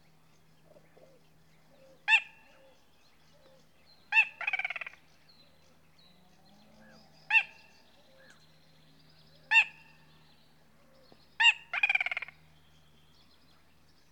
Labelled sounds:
Little Crake (Zapornia parva)
- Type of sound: call